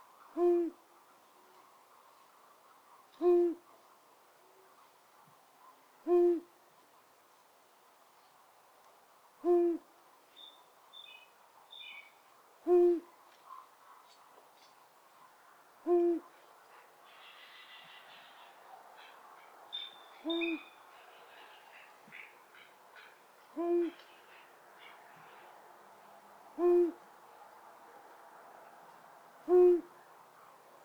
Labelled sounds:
Long-eared Owl (Asio otus)
- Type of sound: call